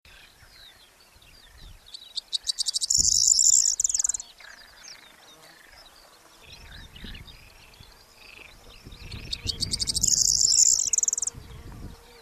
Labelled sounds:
Corn Bunting (Emberiza calandra)
- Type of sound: song
- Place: Planalto da Mourela, Montalegre, Vila Real, Portugal
- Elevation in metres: 1300
- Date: 2019-06-15 13:08